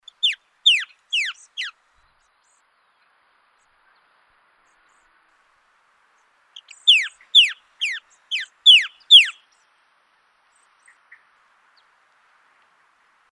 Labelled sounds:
White-tailed Shrike-Tyrant (Agriornis albicauda)
- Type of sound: song
- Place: Cruz Conga, Celendín, Peru
- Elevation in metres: 3500
- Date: 2010-12-19